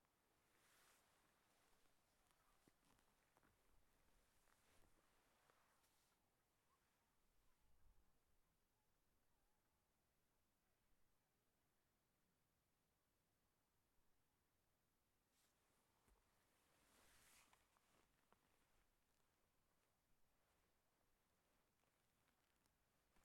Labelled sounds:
Manx Shearwater (Puffinus puffinus)
- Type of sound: call, wing beats
- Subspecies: puffinus
- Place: Isle of Rum, Scotland, United Kingdom
- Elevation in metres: 650
- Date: 2021-07-11 00:00